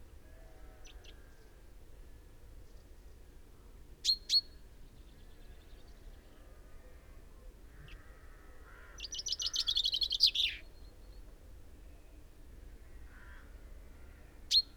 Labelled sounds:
Common Chaffinch (Fringilla coelebs)